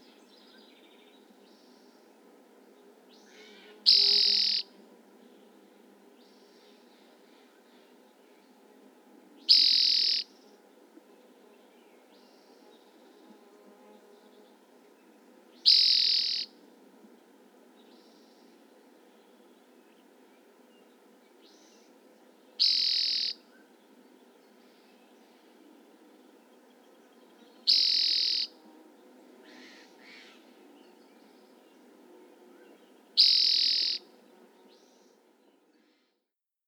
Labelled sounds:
Spotted Towhee (Pipilo maculatus)